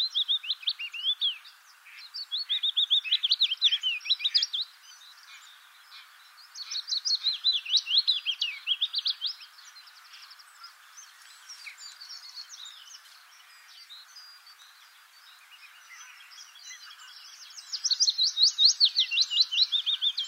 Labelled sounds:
Willow Warbler (Phylloscopus trochilus)
- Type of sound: song